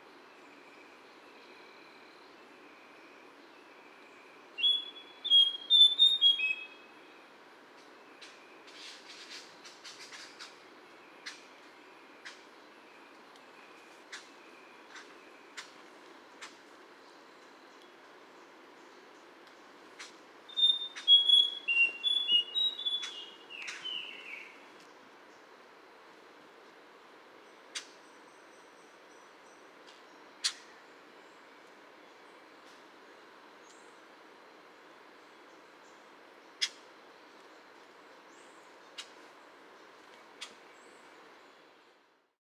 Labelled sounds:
Lesser Ground Robin (Amalocichla incerta)
- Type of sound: song